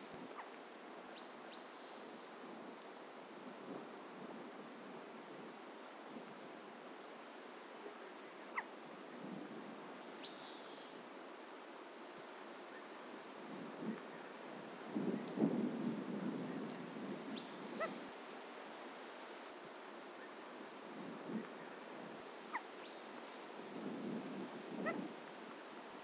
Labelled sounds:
California Quail (Callipepla californica)